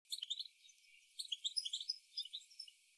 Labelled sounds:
European Goldfinch (Carduelis carduelis)
- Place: Mairie, Rungis (near Rungis), Val-de-Marne, Île-de-France, France
- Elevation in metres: 80
- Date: 2021-05-30 18:38
- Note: Looked like Carduelis carduelis, when flying, it's uncovered back was light yellow in color